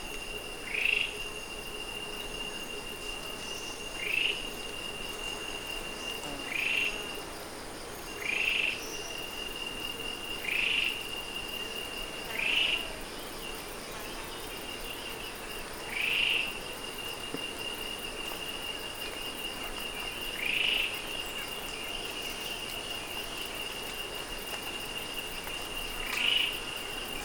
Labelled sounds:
Plain Greenbul (Eurillas curvirostris)
- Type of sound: song
- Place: Kakum Nationalpark, Ghana
- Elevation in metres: 190
- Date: 2018-02-04 09:00